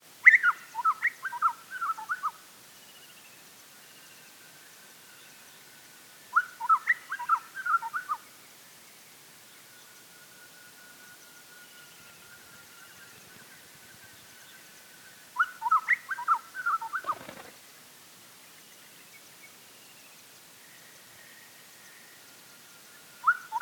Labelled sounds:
Grey Butcherbird (Cracticus torquatus)
- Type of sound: call, song
- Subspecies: torquatus
- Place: Euabalong, Cobar Shire Council, New South Wales, Australia
- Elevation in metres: 180
- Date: 2017-09-10 06:00
- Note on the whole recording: Calling at dawn